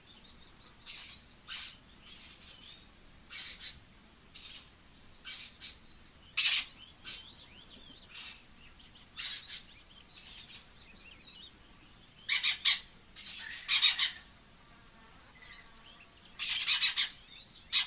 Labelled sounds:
Lesser Kestrel (Falco naumanni)